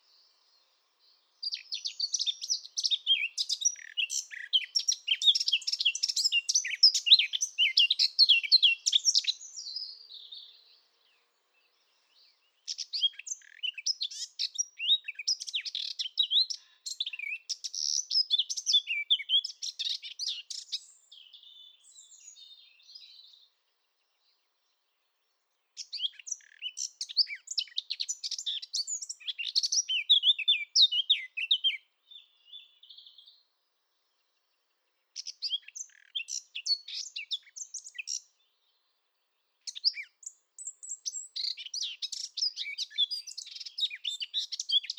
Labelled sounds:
Eurasian Blackcap (Sylvia atricapilla)
- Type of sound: song
- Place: Arrondissement de Nantes (near Thouaré-sur-Loire), Loire-Atlantique, Pays de la Loire, La Sauterelle, France
- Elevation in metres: 10
- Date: 2022-05-06 07:27